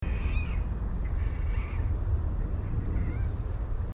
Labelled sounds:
Water Rail (Rallus aquaticus)
- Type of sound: call
- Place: Genneper Parken, Eindhoven, Noord-Brabant, Netherlands
- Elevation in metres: 20
- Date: 2018-09-14 18:22